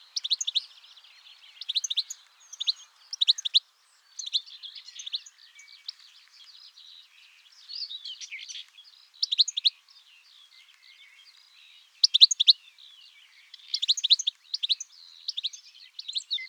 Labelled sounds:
European Goldfinch (Carduelis carduelis)
- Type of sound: call, flight call
- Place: Chavenay, Yvelines, Île-de-France, France
- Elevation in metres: 130
- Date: 2020-05-08 09:00